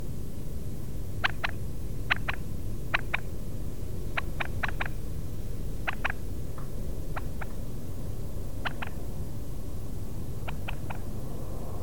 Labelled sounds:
Common Moorhen (Gallinula chloropus)
- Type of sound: flight call, nocturnal flight call
- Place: Great Britain (near Hunmanby), North Yorkshire, England, United Kingdom
- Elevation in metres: 60
- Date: 2021-03-05 02:21